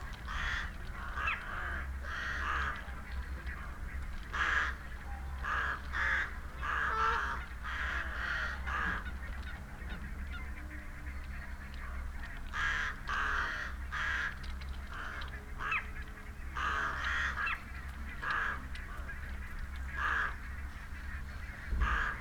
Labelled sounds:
Rook (Corvus frugilegus)